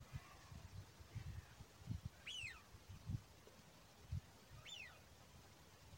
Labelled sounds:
Eurasian Wigeon (Mareca penelope)
- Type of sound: call
- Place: Oprisavci, Općina Oprisavci, Brodsko-posavska županija, Croatia
- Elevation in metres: 80
- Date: 2020-12-19 10:00
- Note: Mixed flock with teals